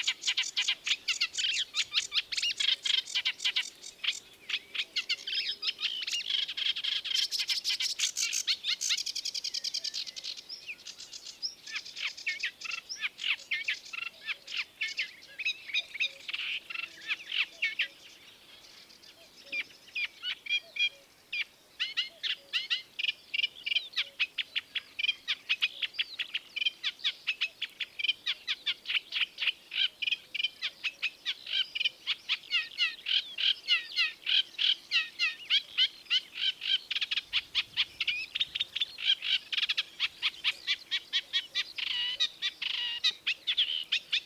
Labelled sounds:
Eurasian Reed Warbler (Acrocephalus scirpaceus)
- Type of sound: song